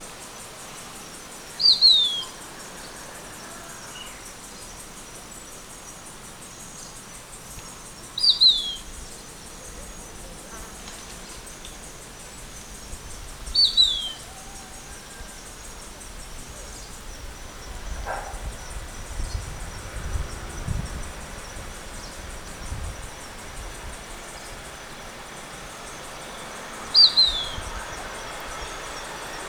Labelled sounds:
Plumbeous Kite (Ictinia plumbea)
- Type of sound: call
- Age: juvenile
- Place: Agudos, Agudos, São Paulo, Brazil
- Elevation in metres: 600
- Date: 2019-01-14 10:30